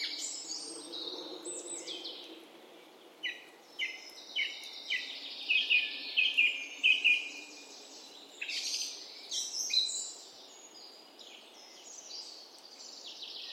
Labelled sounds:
Song Thrush (Turdus philomelos)
- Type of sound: song